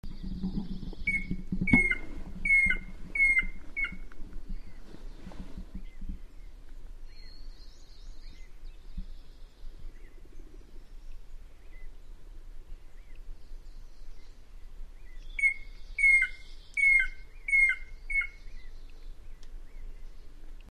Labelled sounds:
Cajamarca Antpitta (Grallaria cajamarcae)
- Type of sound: song?
- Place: Bosque protector Pagaibamba, Chotas, Cajamarca, Peru
- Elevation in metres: 3000
- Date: 2008-08-18 6:26